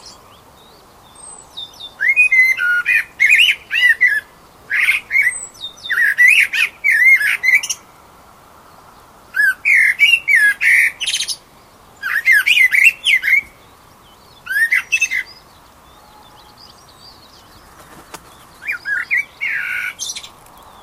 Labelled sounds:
Common Blackbird (Turdus merula)
- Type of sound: song